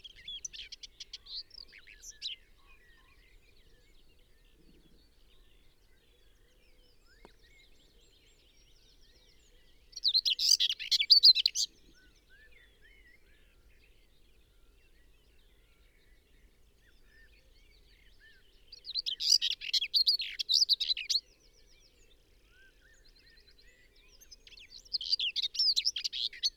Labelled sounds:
Common Whitethroat (Curruca communis)